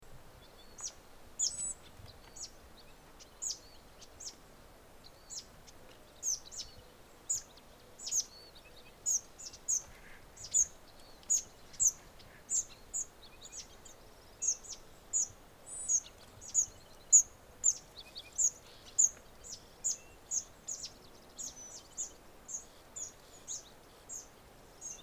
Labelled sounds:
Canyon Towhee (Melozone fusca)
- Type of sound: call, calls of fledged juvenile
- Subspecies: mesoleuca
- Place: Fort Bowie N.H.S, Cochise County, Arizona, United States
- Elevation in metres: 1400
- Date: 2008-08-18 08:53